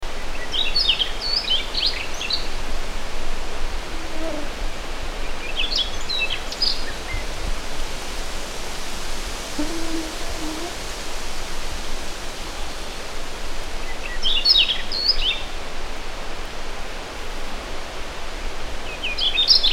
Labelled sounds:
Siberian Rubythroat (Calliope calliope)
- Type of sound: song
- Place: Honghe National Nature Reserve, Heilongjiang, China
- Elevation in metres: 50
- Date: 2012-06-30 17:00
- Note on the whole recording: In quite mature deciduous plantation, with trees about 25m tall, good understory in places